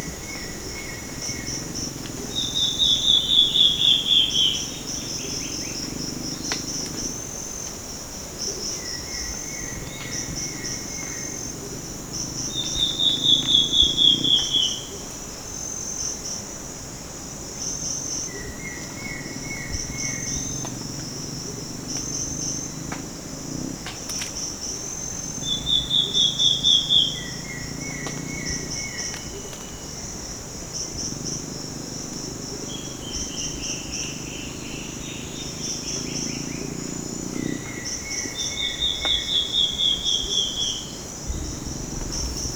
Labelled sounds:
Black-faced Antbird (Myrmoborus myotherinus)
- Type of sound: song
- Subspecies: elegans
- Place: San Lorenzo, Loreto, Peru
- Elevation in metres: 160
- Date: 2022-11-05 07:00